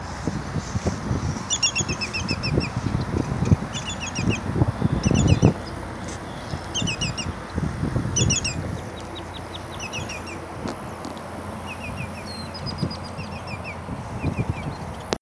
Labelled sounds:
Greater Yellowlegs (Tringa melanoleuca)
- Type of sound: flight call
- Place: Sugar Land, Fort Bend County, Texas, United States
- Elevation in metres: 20
- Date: 2015-04-08 11:54
- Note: In the lake's surroundings, flew away when I got close and sang while flying